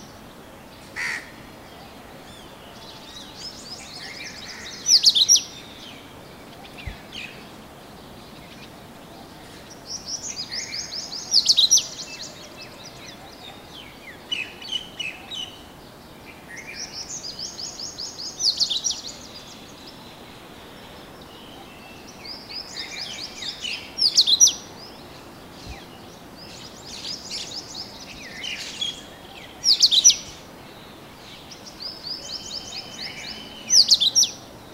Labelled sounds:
Indian Robin (Copsychus fulicatus)
- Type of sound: song